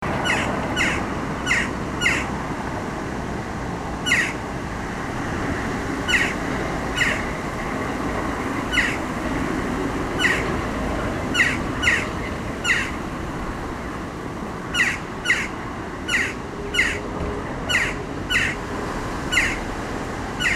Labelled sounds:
Western Jackdaw (Coloeus monedula)
- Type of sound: begging call
- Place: Башмачникова (near Cheboksary), gorod Cheboksary, Chuvashia, Russian Federation
- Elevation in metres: 160
- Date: 2018-07-05 08:30